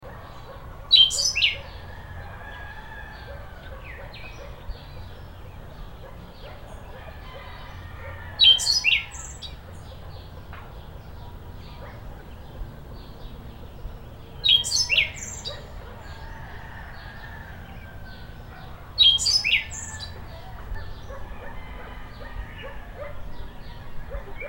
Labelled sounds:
Orange-billed Nightingale-Thrush (Catharus aurantiirostris)
- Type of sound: song
- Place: Mex, Edomex, Valle del Bravo, Finca enyhe, Mexico
- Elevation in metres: 2200
- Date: 2012-03-29